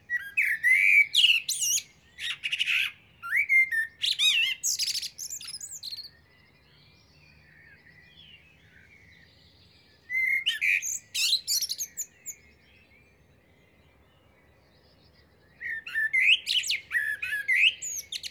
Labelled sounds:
Common Blackbird (Turdus merula)
- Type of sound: song